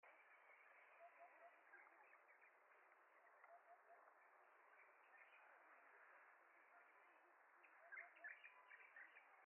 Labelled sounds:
Eurasian Hoopoe (Upupa epops)
- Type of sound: call
- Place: Shanghai, Shanghai Shi, Pao Tai Wan Wetland Park, China
- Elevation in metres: 10
- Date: 2018-11-27 08:30